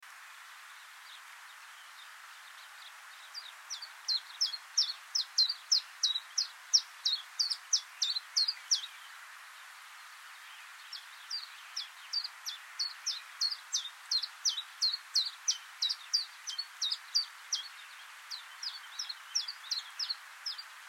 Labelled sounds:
Common Chiffchaff (Phylloscopus collybita)
- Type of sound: song
- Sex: male
- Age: adult
- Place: Gemeinde Schlins (near Schlins), Feldkirch, Vorarlberg, Austria
- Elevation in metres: 500
- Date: 2020-04-10
- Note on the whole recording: Highpass Filter 2000Hz, plumage greyish with no trace of oliv green and yellow in the field